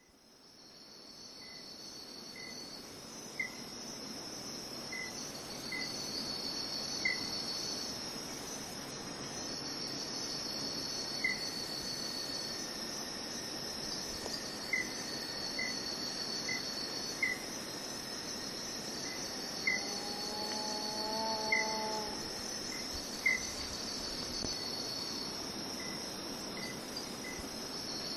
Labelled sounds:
Rufescent Tiger Heron (Tigrisoma lineatum)
- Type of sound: Dawn song
- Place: Estrada da Fazenda, Ubatuba, São Paulo, Brazil
- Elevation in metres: 10
- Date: 2018-12-31 05:24
- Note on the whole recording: Canto emitido muito antes do amanhecer, com a ave oculta em alguma árvore no meio da restinga paludosa (provavelmente Callophylum brasiliensis) a pouco mais de 500 metros do mar . Paisagem ainda escura, sem outras aves vocalizando naquele horário/local. Provavelmente era um animal macho, que emitia seu potente mugido, que de início me intrigou bastante me fazendo acreditar em algum mamífero ! O canto é simples, porém é notável um leve "crescendo" , com as notas aumentando em intensidade e volume. A gravação só foi finalizada pois eu estava na beira da Rodovia BR-101 e logo passaram carros em alta velocidade, estragando a gravação